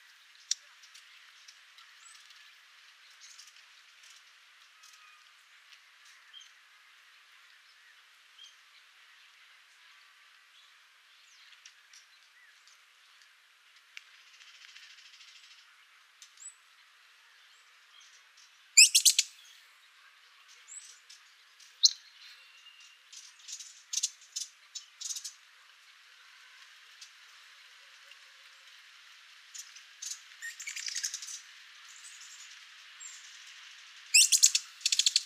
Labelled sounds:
Violet-crowned Hummingbird (Leucolia violiceps)